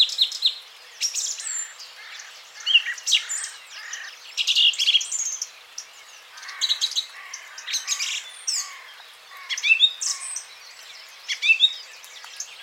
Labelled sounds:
Song Thrush (Turdus philomelos)
- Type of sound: song